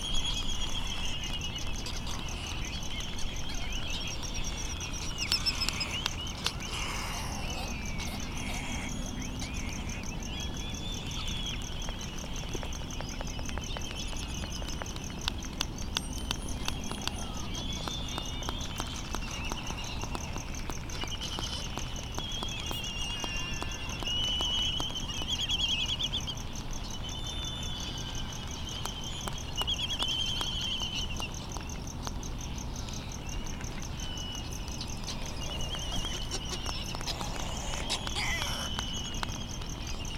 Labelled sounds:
Laysan Albatross (Phoebastria immutabilis)